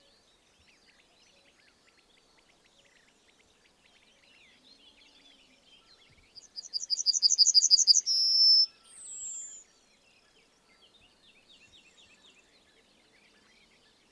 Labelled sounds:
Yellowhammer (Emberiza citrinella)
- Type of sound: song